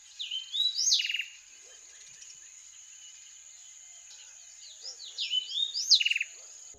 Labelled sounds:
Happy Wren (Pheugopedius felix)
- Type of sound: song
- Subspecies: sonorae
- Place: Salina, Sinaloa, Mexico
- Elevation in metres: 0
- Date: 2020-06-27 07:30